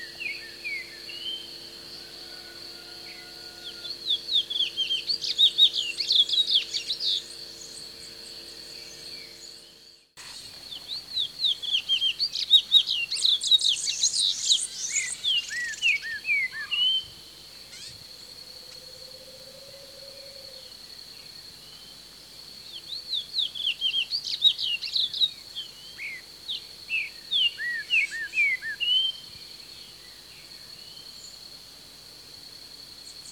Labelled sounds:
Chestnut-bellied Seed Finch (Sporophila angolensis)
- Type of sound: song